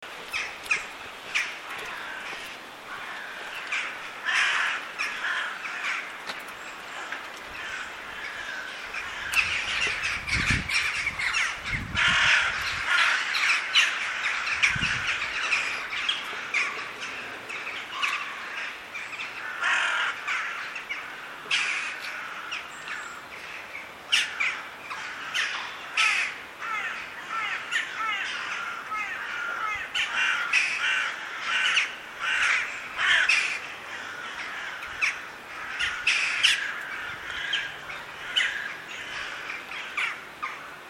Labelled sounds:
Western Jackdaw (Coloeus monedula)
- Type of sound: call
- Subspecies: soemmerringii
- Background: Hooded Crow (Corvus cornix)
- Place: İstanbul - Sarıyer - Emirgan İstinye, Turkey
- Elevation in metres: 10
- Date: 2008-12-21 08:00
- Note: A flock leaving roost